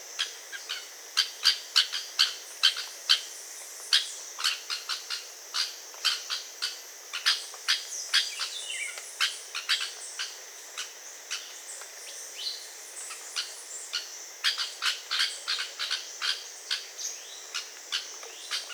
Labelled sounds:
Red-crowned Ant Tanager (Habia rubica)
- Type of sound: call
- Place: Quebrada Mishquiyacu, Moyobamba, San Martin, Peru
- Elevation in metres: 1100
- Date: 2023-11-06 07:00